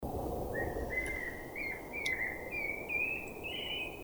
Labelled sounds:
Eurasian Pygmy Owl (Glaucidium passerinum)
- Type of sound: call
- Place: Brumunddal, Langodden, Furnesfjorden, Norway
- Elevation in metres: 120
- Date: 2012-12-09 15:30
- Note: More common sound at autumn and early winter